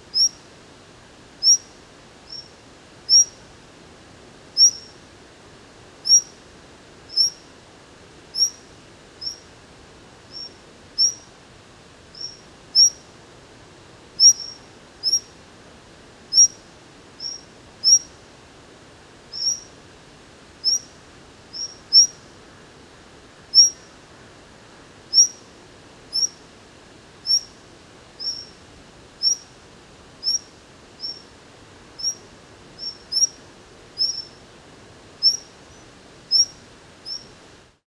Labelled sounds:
Indian Blue Robin (Larvivora brunnea)